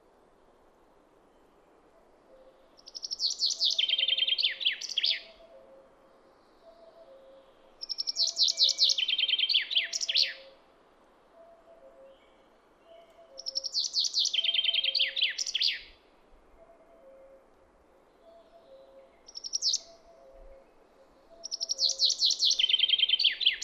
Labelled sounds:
Common Chaffinch (Fringilla coelebs)
- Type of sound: song